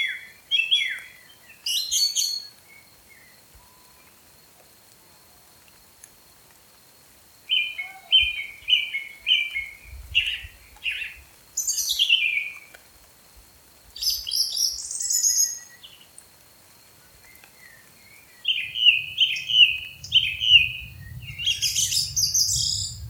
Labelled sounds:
Song Thrush (Turdus philomelos)
- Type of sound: song